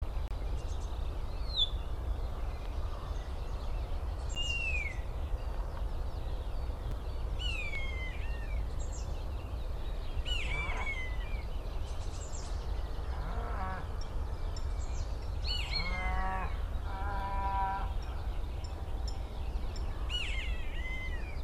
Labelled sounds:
Common Starling (Sturnus vulgaris)
- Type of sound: song
- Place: Dahme-Spreewald (near Heidesee), Brandenburg, Germany
- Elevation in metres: 40
- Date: 2014-05-06 06:07